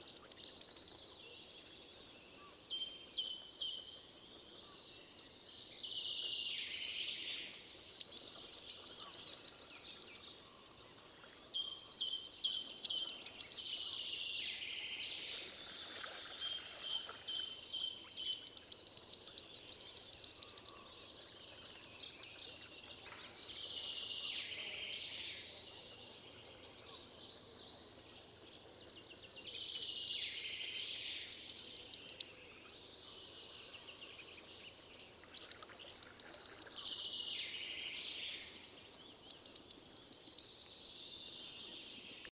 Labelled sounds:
Eurasian Blue Tit (Cyanistes caeruleus)
- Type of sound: song